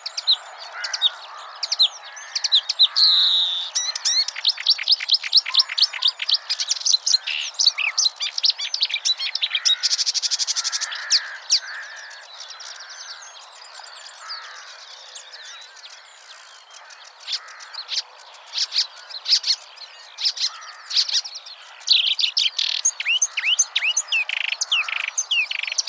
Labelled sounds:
Marsh Warbler (Acrocephalus palustris)
- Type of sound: song